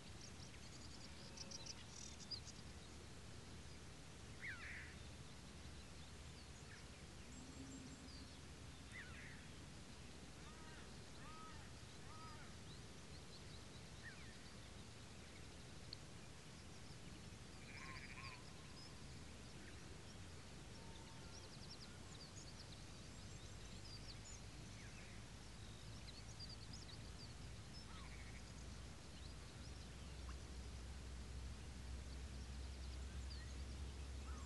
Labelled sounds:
Red-billed Chough (Pyrrhocorax pyrrhocorax)
- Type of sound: call